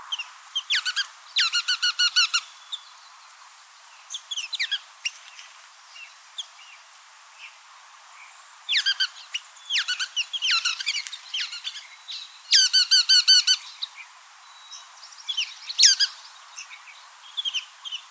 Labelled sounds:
Brown-headed Nuthatch (Sitta pusilla)
- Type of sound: call
- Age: adult
- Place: St. Sebastian River Preserve SP, Brevard County, Florida, United States
- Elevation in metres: 10
- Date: 2019-03-31 10:01
- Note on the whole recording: Mostly calls of a single bird in a stand of Long-leaf Pine in open prairie/palmetto habitat